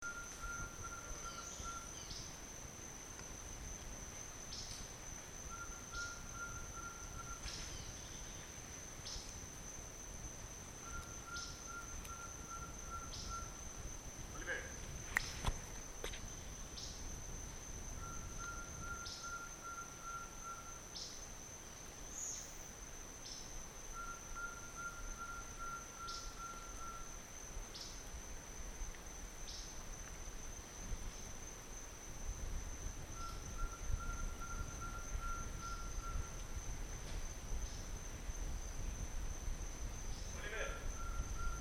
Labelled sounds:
Central American Pygmy Owl (Glaucidium griseiceps)
- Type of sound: song
- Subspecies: rarum
- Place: Darién Province, Panama
- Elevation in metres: 1200
- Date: 2019-12-16 10:30